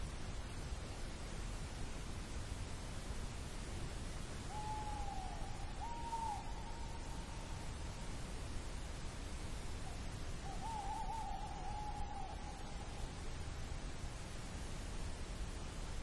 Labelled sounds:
Tawny Owl (Strix aluco)
- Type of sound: song, song two male
- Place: Volary, Prachatice, Jihočeský kraj, Czech Republic
- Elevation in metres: 850
- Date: 2020-04-12 01:30